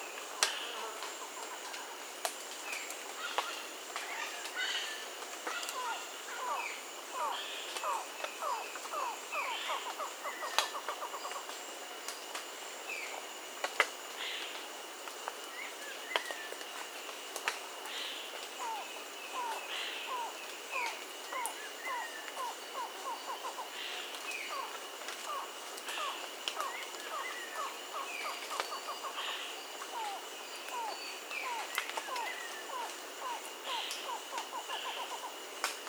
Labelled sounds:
Band-tailed Antshrike (Thamnophilus melanothorax)
- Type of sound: song